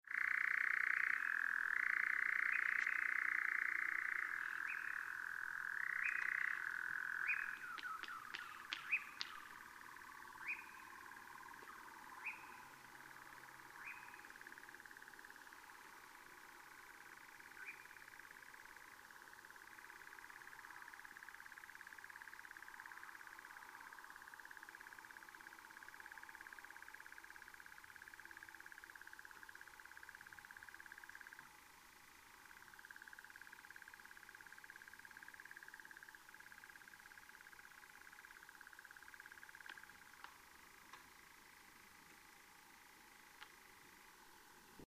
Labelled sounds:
European Nightjar (Caprimulgus europaeus)
- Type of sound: Song, call, wing clatter and slow song
- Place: Klevaberget, Mölltorp, Västergötland, Sweden
- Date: 2008-05-29